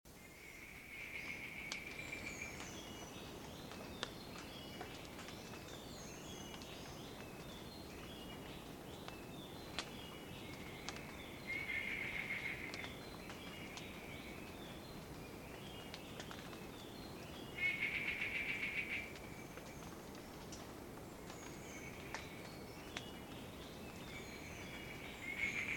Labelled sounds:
Grey-breasted Wood Wren (Henicorhina leucophrys)
- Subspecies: leucophrys